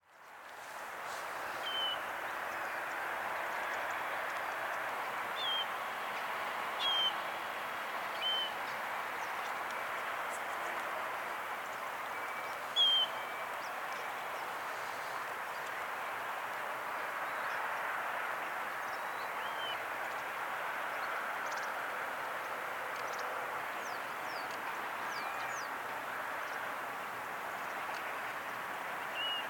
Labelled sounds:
European Golden Plover (Pluvialis apricaria)
- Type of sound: call, flight call
- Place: Sentina Natural Regional Reserve, San Benedetto del Tronto, AP, Italy
- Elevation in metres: 0
- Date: 2022-11-26 08:00
- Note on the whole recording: Ten individuals resting in a field, mixed flock with Vanellus vanellus